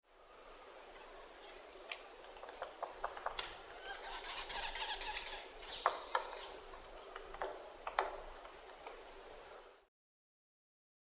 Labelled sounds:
Great Spotted Woodpecker (Dendrocopos major)
- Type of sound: call
- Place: Gmina Iłowo-Osada (near Iłowo-Osada), Działdowo County, Warmian-Masurian Voivodeship, Poland
- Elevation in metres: 160
- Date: 2016-12-14 09:30
- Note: In mixed forest, feeding bird